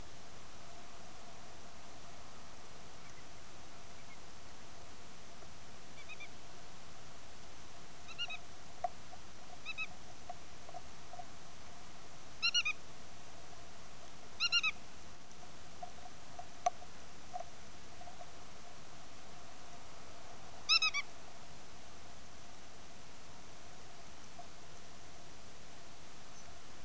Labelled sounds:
Bar-tailed Godwit (Limosa lapponica)
- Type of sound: call, flight call
- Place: Tacumshin Lake (East End), County Wexford, Ireland
- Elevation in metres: 0
- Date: 2023-09-08 01:00